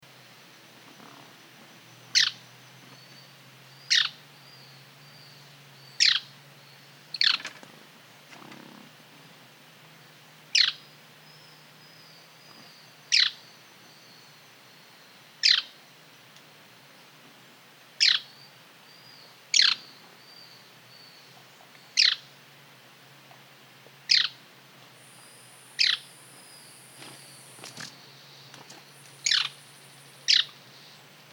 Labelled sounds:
White-bearded Manakin (Manacus manacus)
- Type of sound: call
- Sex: male
- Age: adult
- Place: Reserva Ecológica dos Petroleiros, Tinguá, Nova Iguaçu, RJ, Brazil
- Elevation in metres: 150
- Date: 2017-04-01 11:00